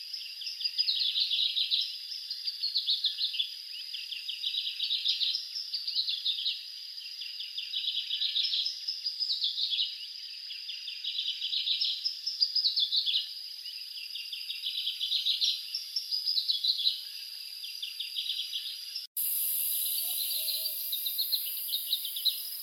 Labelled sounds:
Two-banded Warbler (Myiothlypis bivittata)